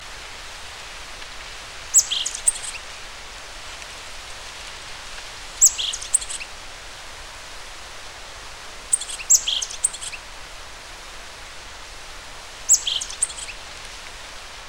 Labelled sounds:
Olive-backed Euphonia (Euphonia gouldi)
- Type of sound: song
- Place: Lacanja, Chiapas, Mexico
- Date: 2003-04-09 17:00
- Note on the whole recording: ID certainty 100%. (Archiv. tape 163 side A track 47 seq. A)